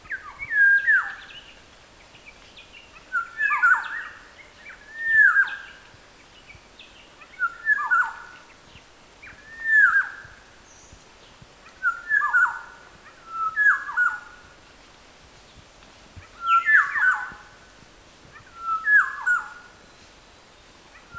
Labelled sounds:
Maroon Oriole (Oriolus traillii)
- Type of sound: song
- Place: KM21 Ridge Trail, Doi Angkhang, Chiang Mai, Thailand
- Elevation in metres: 1600
- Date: 2014-03-01 10:40
- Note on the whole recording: Two birds high up in trees, on evergreen slope with bamboo, below km 21. Probably territorial conflict, as no play-back was used